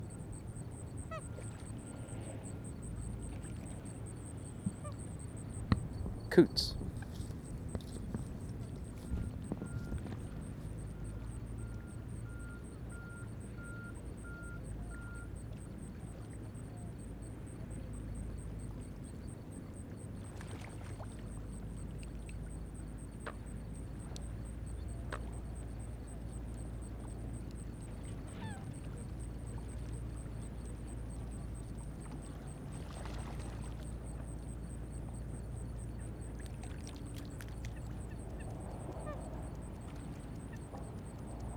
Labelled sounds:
American Coot (Fulica americana)
- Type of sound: call
- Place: Point Pleasant Beach, Ocean County, New Jersey, United States
- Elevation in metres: 0
- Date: 2022-11-04 09:00